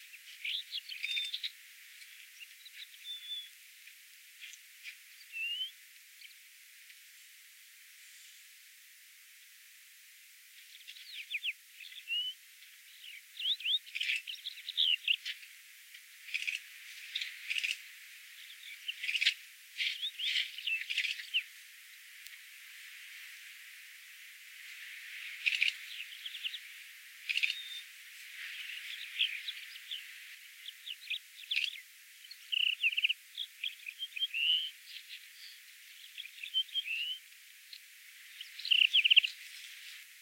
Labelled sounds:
Dunn's Lark (Eremalauda dunni)
- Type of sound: song
- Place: KM 205 Aousserd Road, Western Sahara, Morocco
- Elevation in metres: 300
- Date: 2015-02-01 09:00
- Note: filtered and noise removed due to strong winds